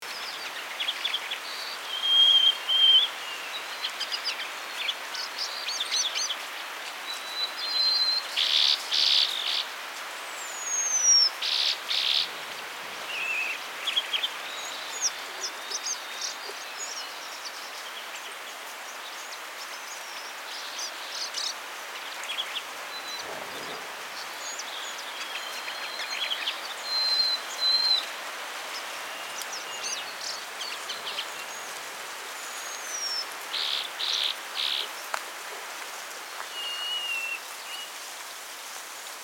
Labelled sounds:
Harris's Sparrow (Zonotrichia querula)
- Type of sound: call, song
- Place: DeSoto National Wildlife Refuge, Harrison, Iowa, United States
- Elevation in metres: 300
- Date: 2013-04-03 11:10